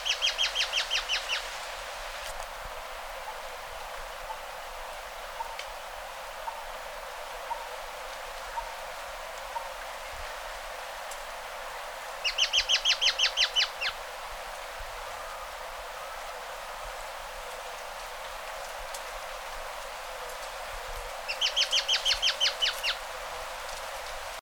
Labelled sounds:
Fuscous Flycatcher (Cnemotriccus fuscatus)
- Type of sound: call